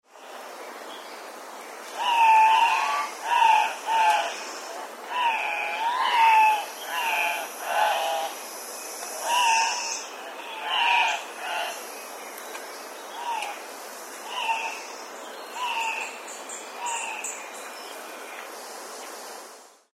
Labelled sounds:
Andean Cock-of-the-rock (Rupicola peruvianus)
- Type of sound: song
- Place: Reserva Las Tangaras, Mindo, Pichincha, Ecuador
- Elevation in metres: 1400
- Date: 2013-12-17 06:06